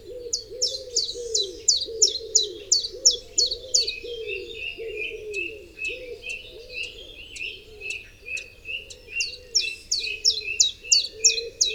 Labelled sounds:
Common Chiffchaff (Phylloscopus collybita)
- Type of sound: song